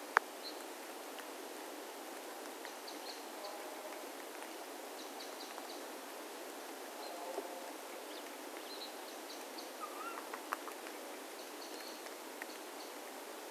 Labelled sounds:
Eurasian Jay (Garrulus glandarius)
- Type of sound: call